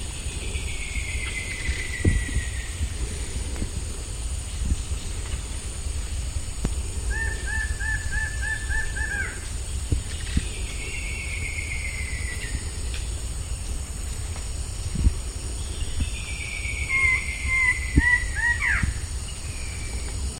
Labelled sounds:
Mouse-colored Antshrike (Thamnophilus murinus)
- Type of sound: song